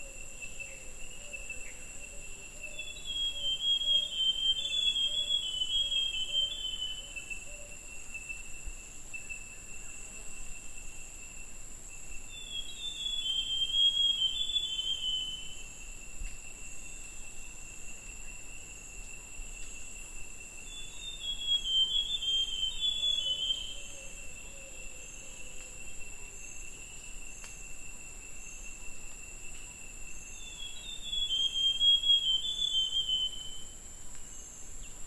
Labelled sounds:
Forest Scrub Robin (Cercotrichas leucosticta)
- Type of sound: song